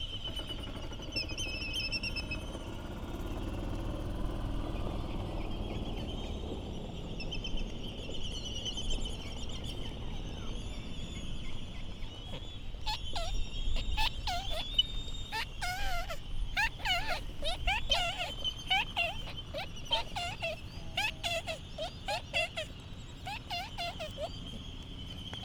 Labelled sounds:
Laysan Albatross (Phoebastria immutabilis)